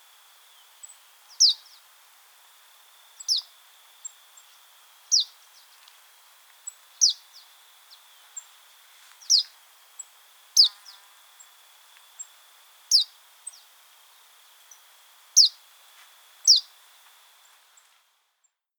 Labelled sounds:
Rufous-collared Sparrow (Zonotrichia capensis)
- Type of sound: call
- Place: Montezuma Peak Road, Pueblo Rico, Risaralda, W Andes - Tatama National Park, Colombia
- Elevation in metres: 1600
- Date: 2020-01-29 07:00